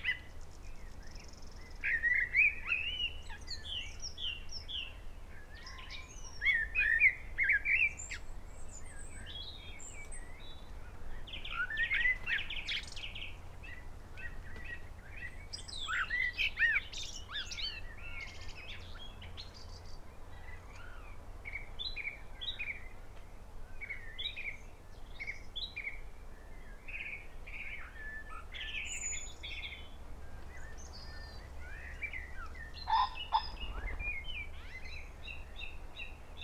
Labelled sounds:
Common Blackbird (Turdus merula)
- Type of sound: song